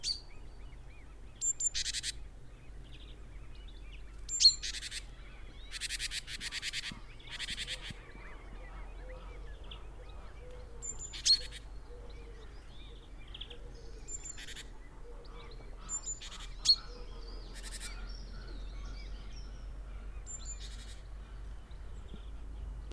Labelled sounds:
Great Tit (Parus major)
- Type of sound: call
- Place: Dervaig, Argyll and Bute, Scotland, United Kingdom
- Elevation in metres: 0
- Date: 2015-04-13 06:47